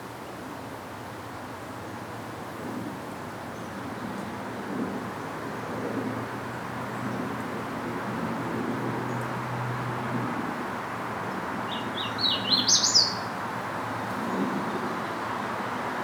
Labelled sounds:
Hooded Warbler (Setophaga citrina)
- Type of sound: song